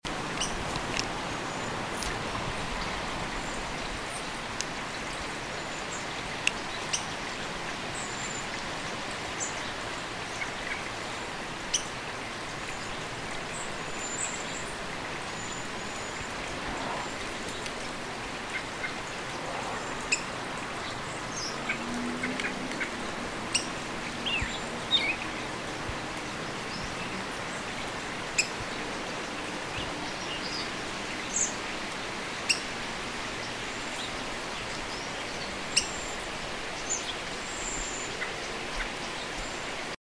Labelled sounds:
Black-headed Grosbeak (Pheucticus melanocephalus)
- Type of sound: call
- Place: Swan Lake, Victoria, Vancouver Island, BC, Canada
- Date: 2012-08-19 07:46
- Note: HY Recorded on a Marantz PMD661 recorder using a Sennheiser ME66 microphone